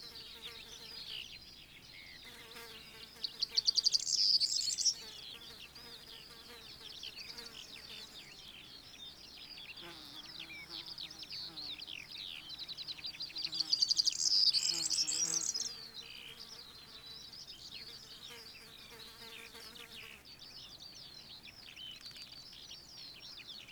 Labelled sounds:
Corn Bunting (Emberiza calandra)
- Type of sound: song